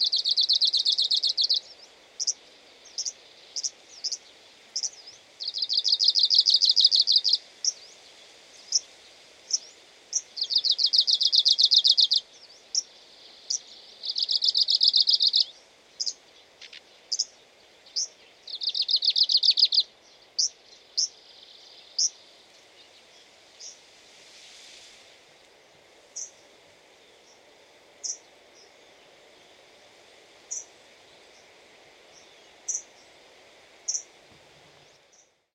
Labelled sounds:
Arctic Warbler (Phylloscopus borealis)